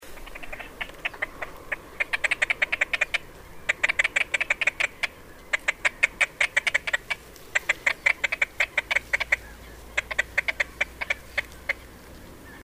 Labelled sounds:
Great Crested Grebe (Podiceps cristatus)
- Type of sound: calls of pair, song
- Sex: female, male
- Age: adult
- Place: Sarnów Ponds (Stawy Sarnów koło Kucin), Poland
- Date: 2011-04-04 16:00
- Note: calls of approaching members of the pair